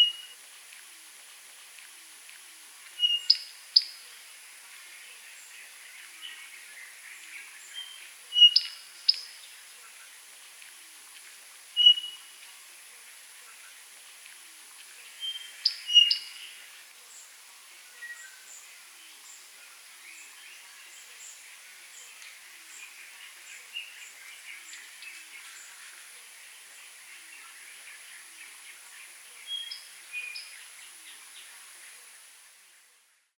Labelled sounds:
Chinspot Batis (Batis molitor)
- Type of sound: song